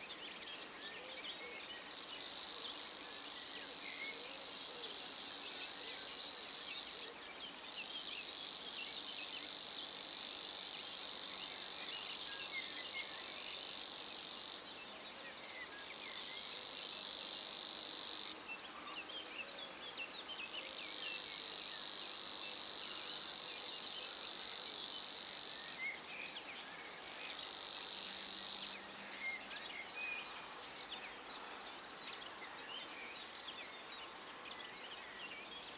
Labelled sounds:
Savi's Warbler (Locustella luscinioides)